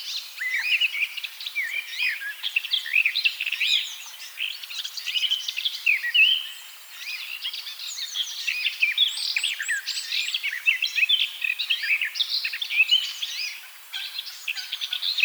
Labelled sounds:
Garden Warbler (Sylvia borin)
- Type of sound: song